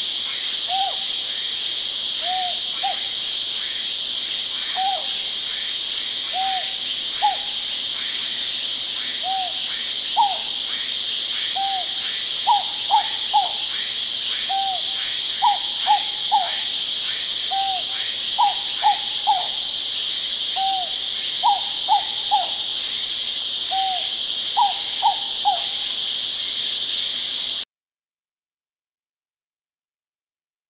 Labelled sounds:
Luzon Hawk-Owl (Ninox philippensis)
- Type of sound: song